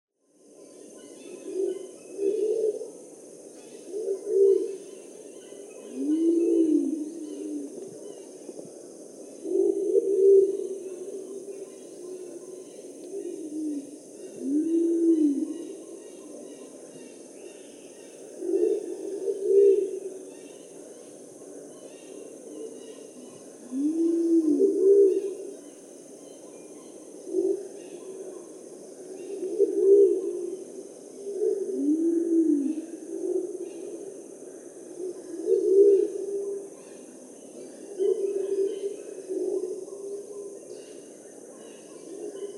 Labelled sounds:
Green Imperial Pigeon (Ducula aenea)